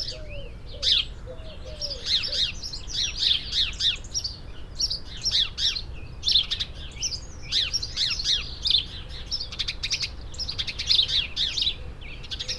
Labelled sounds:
House Sparrow (Passer domesticus)
- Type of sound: call